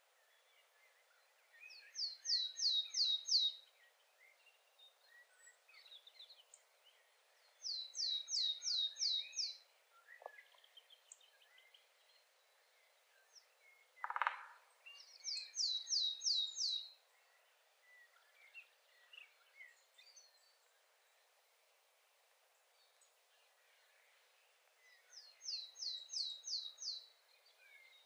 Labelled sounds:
Willow Tit (Poecile montanus)
- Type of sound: song